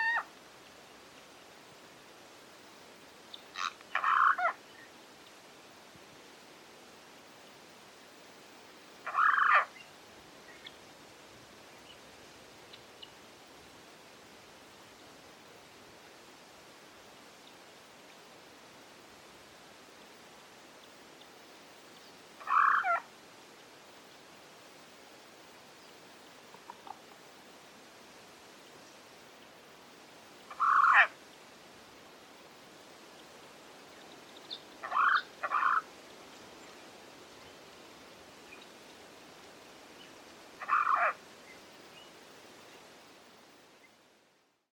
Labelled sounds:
Burchell's Starling (Lamprotornis australis)
- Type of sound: call